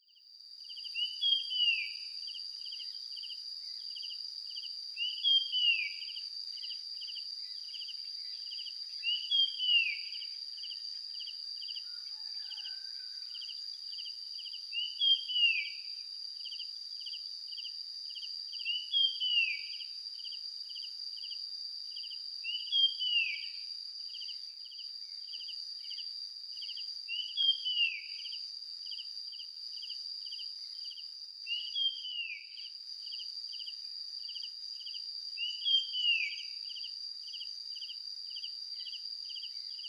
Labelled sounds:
Puff-throated Babbler (Pellorneum ruficeps)
- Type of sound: song
- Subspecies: oreum
- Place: Vang Nam Phueng, Vientiane Prefecture, Laos
- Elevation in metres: 220
- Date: 2020-06-06 08:30